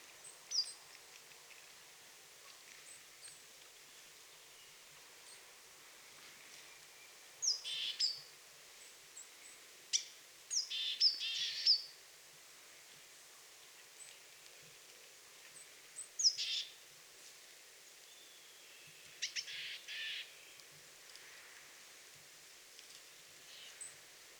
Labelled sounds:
Willow Tit (Poecile montanus)
- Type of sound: alarm call, call
- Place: Tosontsengel, Zavkhan, Mongolia
- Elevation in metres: 2100
- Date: 2022-09-07 14:00